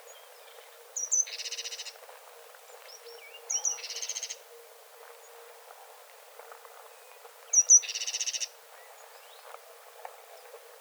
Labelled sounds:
White-naped Tit (Machlolophus nuchalis)
- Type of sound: song